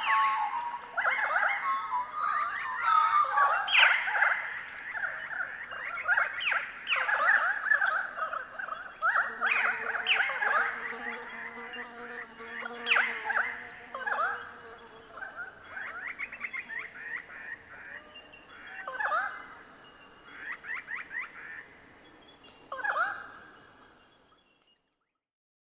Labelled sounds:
Pied Currawong (Strepera graculina)
- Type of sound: song